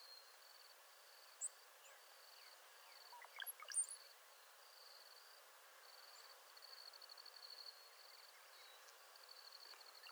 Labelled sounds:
Brown-headed Cowbird (Molothrus ater)